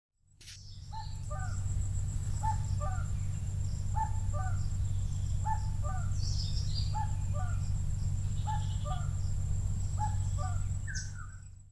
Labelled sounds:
Common Cuckoo (Cuculus canorus)
- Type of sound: call
- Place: Bistupur, Bardhaman, West Bengal, India
- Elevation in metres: 80
- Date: 2021-05-11 6:16